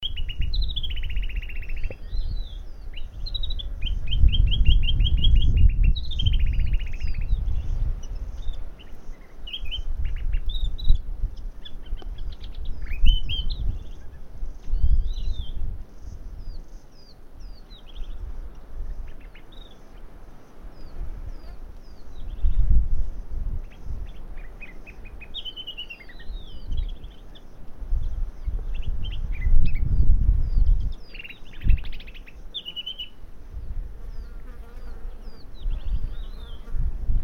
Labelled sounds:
Banded Parisoma (Curruca boehmi)
- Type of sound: song
- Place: Satao Elerai, Kajiado County, Kenya
- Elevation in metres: 1500
- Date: 2017-12-25 11:30